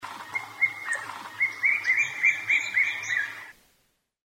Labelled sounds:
Red-chested Cuckoo (Cuculus solitarius)
- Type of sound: song
- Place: Katcha camp area, Harenna Forest, Ethiopia
- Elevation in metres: 2400
- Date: 2011-02-06 18:45
- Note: One of the most vocal species in the Harenna Forest